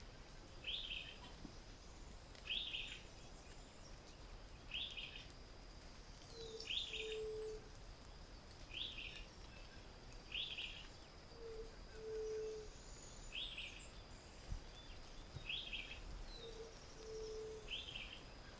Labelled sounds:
Streaked Flycatcher (Myiodynastes maculatus)
- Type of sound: song
- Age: adult
- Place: Berduc, Departamento Colón, Entre Ríos, Argentina
- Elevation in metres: 20
- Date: 2021-01-31 06:30